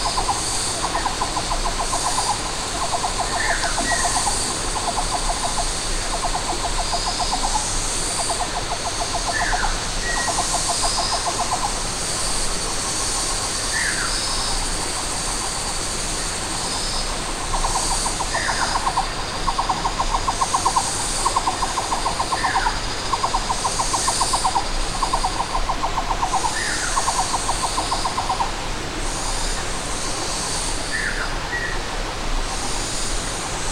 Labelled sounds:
Chinese Barbet (Psilopogon faber)
- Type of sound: song